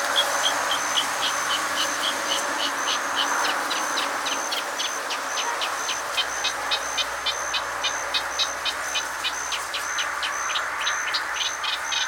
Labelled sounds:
African Reed Warbler (Acrocephalus baeticatus)
- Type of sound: song